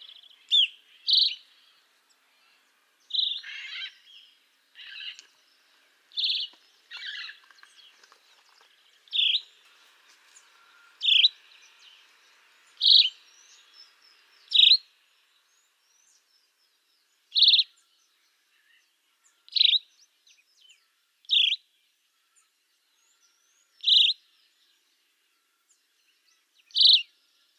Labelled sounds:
Chivi Vireo (Vireo chivi)
- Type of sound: song